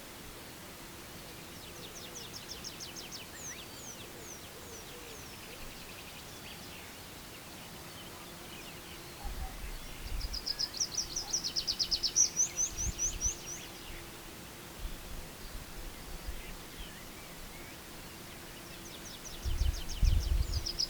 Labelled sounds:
Tree Pipit (Anthus trivialis)
- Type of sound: song